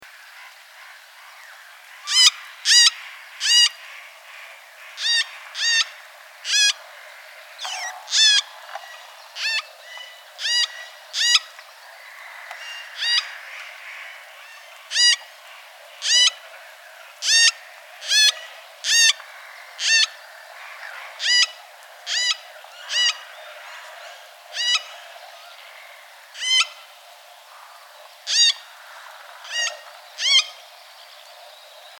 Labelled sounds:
Spotted Nutcracker (Nucifraga caryocatactes)
- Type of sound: unusual calls?
- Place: Near Shapsha, Khanty-Mansiskiy Autonomous Okrug, Russia, Russian Federation
- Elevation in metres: 100
- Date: 2009-06-14 15:35
- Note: These calls not known to me for this species, but well...don't see them too often!